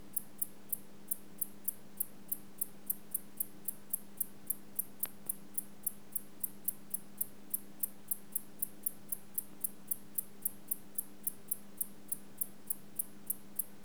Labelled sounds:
Decticus albifrons
- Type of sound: calling song
- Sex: male
- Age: adult
- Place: Herault ?, Umg. Montpellier, France
- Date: 1981-10-02
- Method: studio recording
- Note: Filename: deal8111_250.wav; light: position-detection lamp; tape no.: R81-6; freisitzend; Mikroentfernung 22 cm